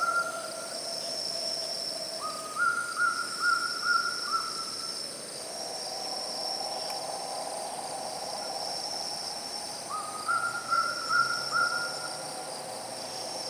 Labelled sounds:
Pale-vented Bush-hen (Amaurornis moluccana)
- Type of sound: song